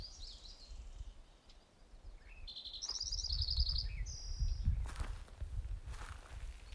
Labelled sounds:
Lincoln's Sparrow (Melospiza lincolnii)
- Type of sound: song
- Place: Halifax (near Black Point), Halifax Regional Municipality, Nova Scotia, Canada
- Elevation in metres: 120
- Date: 2020-06-01 07:26